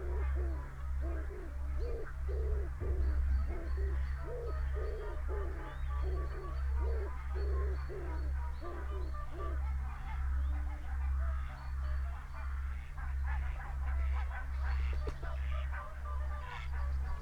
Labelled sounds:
Barnacle Goose (Branta leucopsis)